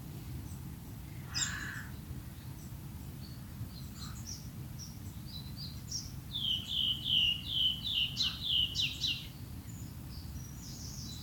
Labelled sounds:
Icterine Warbler (Hippolais icterina)
- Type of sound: song